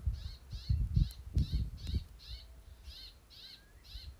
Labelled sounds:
Brambling (Fringilla montifringilla)
- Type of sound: call
- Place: Brindister, Shetland Islands, Scotland, United Kingdom
- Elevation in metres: 20
- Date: 2023-10-18 08:00
- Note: Calls from bird before leaving roost in plantation